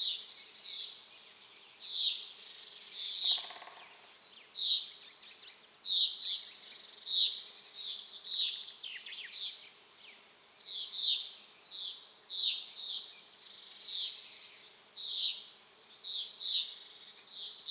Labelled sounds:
Common Chaffinch (Fringilla coelebs)
- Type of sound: call